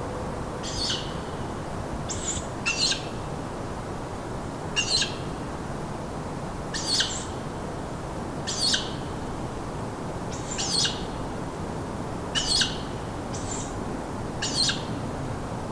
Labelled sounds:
Tawny Owl (Strix aluco)
- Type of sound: begging call